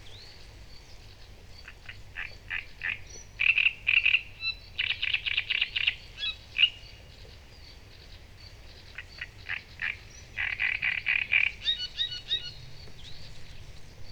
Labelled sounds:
Great Reed Warbler (Acrocephalus arundinaceus)
- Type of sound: song